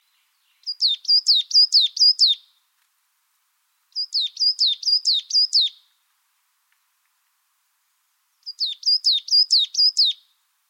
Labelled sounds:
Coal Tit (Periparus ater)
- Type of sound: song
- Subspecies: ater
- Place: Grünenbergpass, Bern, Switzerland
- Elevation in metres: 1600
- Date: 2017-04-24 11:30